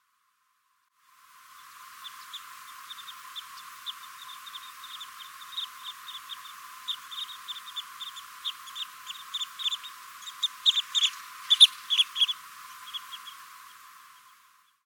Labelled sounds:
Parrot Crossbill (Loxia pytyopsittacus)
- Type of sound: flight call
- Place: Gothenburg, Mölndal Municipality, Västra Götaland County, Sweden
- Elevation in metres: 90
- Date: 2022-09-08 09:00